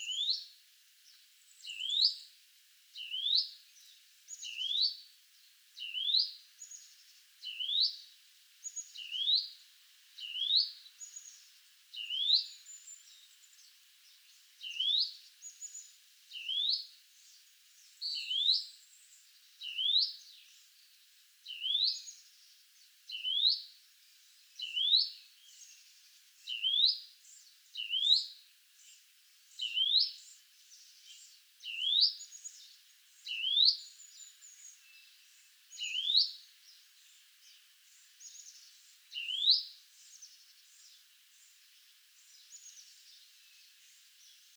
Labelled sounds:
Hutton's Vireo (Vireo huttoni)
- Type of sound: song